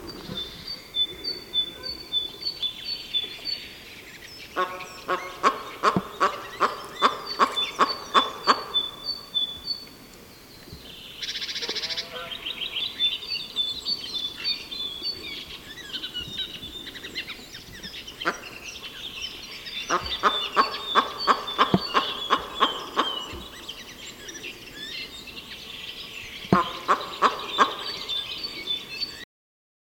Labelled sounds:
Western Capercaillie (Tetrao urogallus)
- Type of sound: call
- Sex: female
- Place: Hudiksvall County, Gävleborgs län, Sweden
- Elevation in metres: 40
- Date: 2021-05-02 08:00